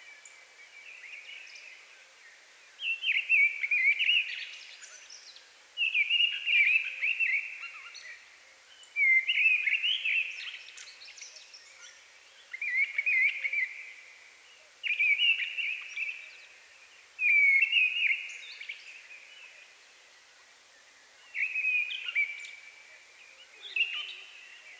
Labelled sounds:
Mistle Thrush (Turdus viscivorus)
- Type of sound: song